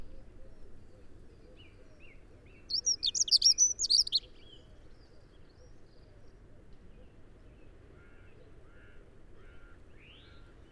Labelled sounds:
Dunnock (Prunella modularis)
- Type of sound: song
- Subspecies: occidentalis
- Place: Ryedale District (near Helperthorpe), North Yorkshire, England, United Kingdom
- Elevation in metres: 80
- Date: 2019-03-03 06:29